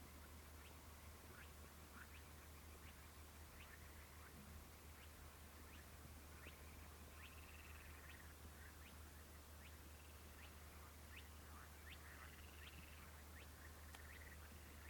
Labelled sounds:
Spotted Crake (Porzana porzana)
- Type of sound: song